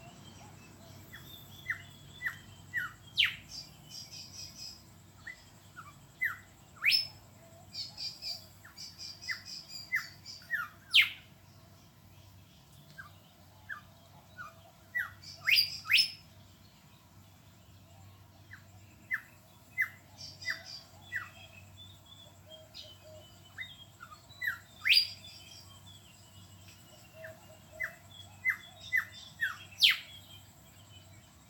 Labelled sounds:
Mangrove Golden Whistler (Pachycephala melanura)
- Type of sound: dawn song